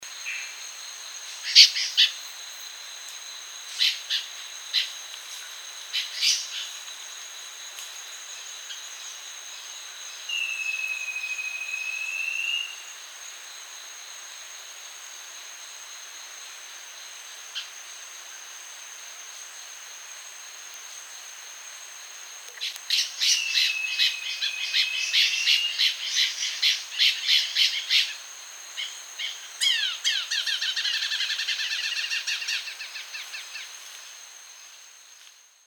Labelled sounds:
Grey-hooded Flycatcher (Mionectes rufiventris)
- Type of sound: call, song
- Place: Reserva Ecológica de Guapiaçu, RJ, Brazil
- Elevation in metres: 200
- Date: 2006-11-01 07:30
- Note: Secondary humid forest